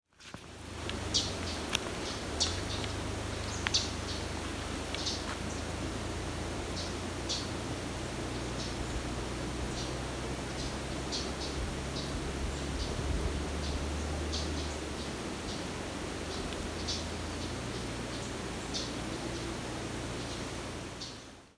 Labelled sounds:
Common Yellowthroat (Geothlypis trichas)
- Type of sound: call
- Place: Oso Flaco Lake, Nipomo, California, United States
- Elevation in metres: 0
- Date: 2019-09-27 12:01